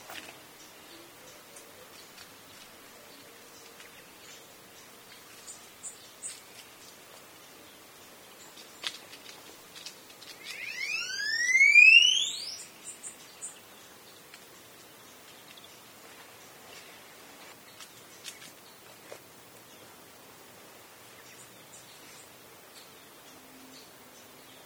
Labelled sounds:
Highland Guan (Penelopina nigra)
- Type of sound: song